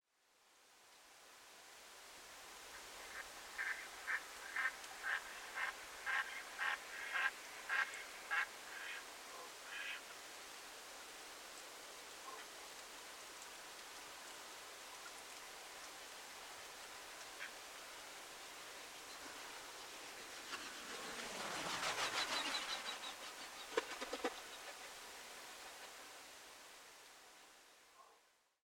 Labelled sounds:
Mallard (Anas platyrhynchos)
- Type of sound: call, flight call, nocturnal flight call
- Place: Hov, Uppsala, Uppsala län, Sweden
- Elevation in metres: 30
- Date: 2022-05-09 02:47